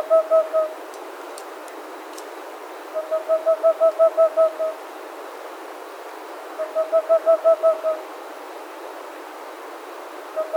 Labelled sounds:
Whiskered Screech Owl (Megascops trichopsis)